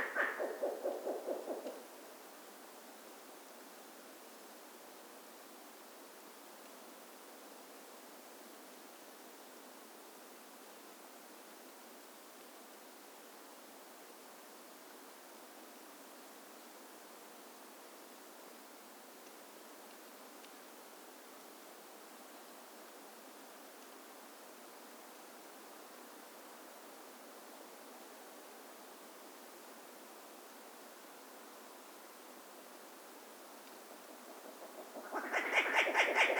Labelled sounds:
Rufous-legged Owl (Strix rufipes)